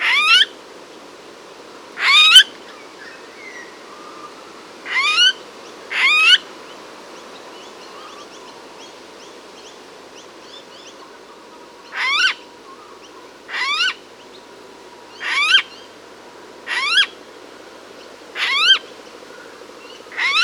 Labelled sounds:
Blue-faced Honeyeater (Entomyzon cyanotis)
- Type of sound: Call